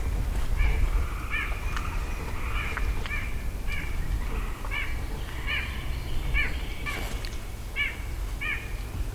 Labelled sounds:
White-breasted Nuthatch (Sitta carolinensis)
- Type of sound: call
- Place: Lawrence Woods SNP, United States
- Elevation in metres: 320
- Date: 2018-05-06 13:10